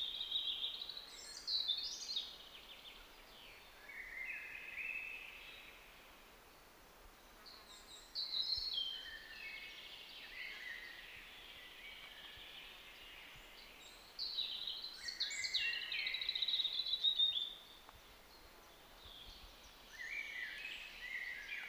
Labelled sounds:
European Robin (Erithacus rubecula)
- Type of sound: song